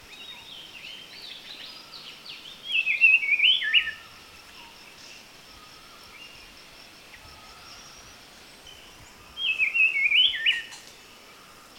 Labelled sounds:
Brown-cheeked Fulvetta (Alcippe poioicephala)
- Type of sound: song
- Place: eBird hotspot: Baan Song Nok, Kaeng Krachan, Thailand
- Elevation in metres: 150
- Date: 2014-03-16 09:30
- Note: One in small tree around bird hide in the gardens